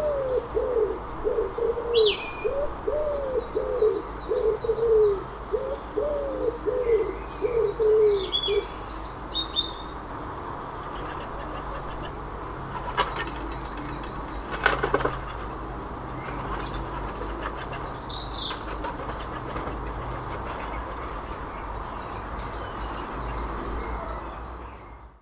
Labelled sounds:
Common Wood Pigeon (Columba palumbus)